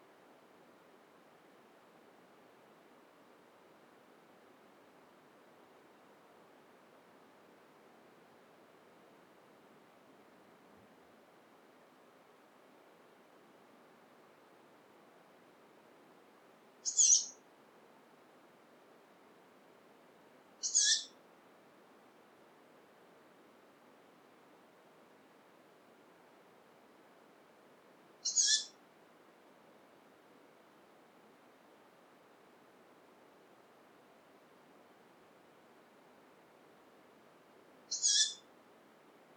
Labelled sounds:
Tawny Owl (Strix aluco)
- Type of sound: begging call